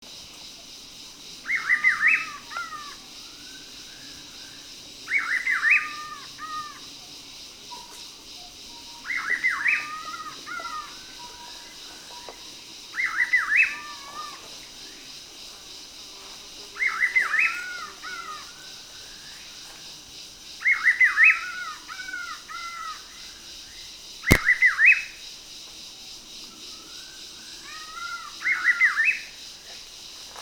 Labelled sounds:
Malayan Laughingthrush (Trochalopteron peninsulae)
- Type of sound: call
- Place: Bukit Fraser, border of Pahang and Selangor, Malaysia
- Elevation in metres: 1200
- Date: 2010-03-11 15:00
- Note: Often considered to be a good species, Malayan Laughing Thrush G. peninsulae